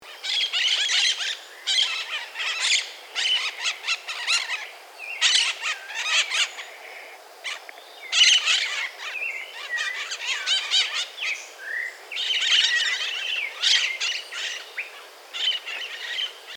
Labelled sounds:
Finsch's Parakeet (Psittacara finschi)
- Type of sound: call
- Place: Rio Guanabano, Chiriqui Province, Panama
- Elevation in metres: 5
- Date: 2009-03-22 17:40